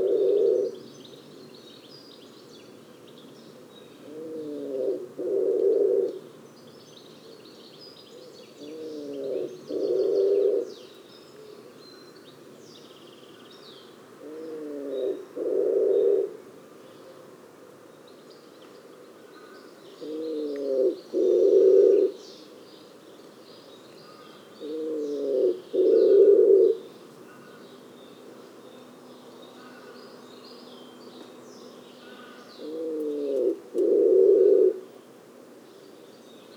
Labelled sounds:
Common Wood Pigeon (Columba palumbus)
- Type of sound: call